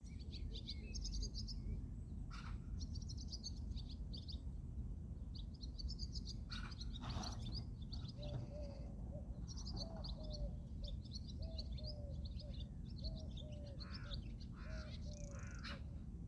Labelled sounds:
Barn Swallow (Hirundo rustica)
- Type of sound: call
- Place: Arrondissement Mechelen (near Puurs-Sint-Amands), Antwerpen, Vlaams Gewest, Belgium
- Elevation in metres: 0
- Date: 2022-06-29 07:30